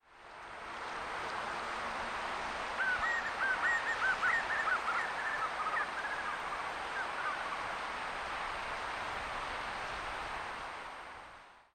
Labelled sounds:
White-eared Puffbird (Nystalus chacuru)
- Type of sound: call
- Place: Abancay, Cuzco, Peru
- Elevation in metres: 1900
- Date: 2016-11-25 14:30
- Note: Pair calls along Rio Blanco